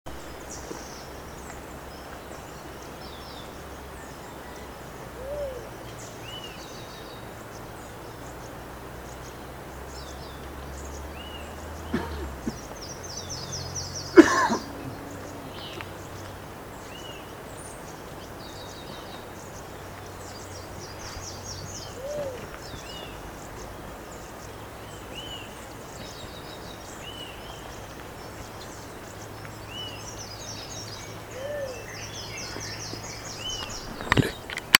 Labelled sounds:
Tolima Dove (Leptotila conoveri)
- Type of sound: song
- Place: Ibague combeima, Colombia
- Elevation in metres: 2000
- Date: 2011-02-13 08:00